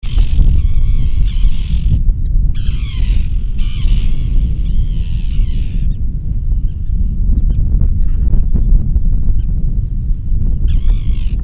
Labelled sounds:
White-cheeked Tern (Sterna repressa)
- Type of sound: alarm call, flight call
- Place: Abu Dhabi, United Arab Emirates
- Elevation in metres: 0
- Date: 2014-06-13 09:30